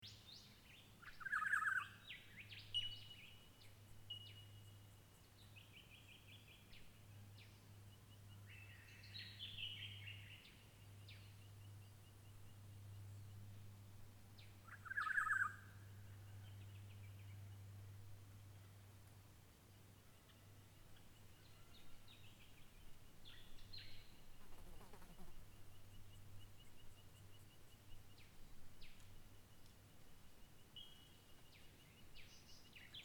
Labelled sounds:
Olive-backed Oriole (Oriolus sagittatus)
- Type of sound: call
- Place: Glenorie, New South Wales, Australia
- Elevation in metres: 10
- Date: 2012-11-04 10:00
- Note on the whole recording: Single bird calling, high up in dense thicket of established acacia parramattensis. Toward the end of the recoding the bird moves away from the original location. Warm, sunny morning